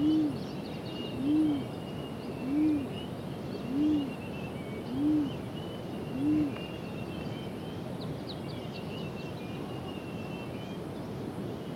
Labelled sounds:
Band-tailed Pigeon (Patagioenas fasciata)
- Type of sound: song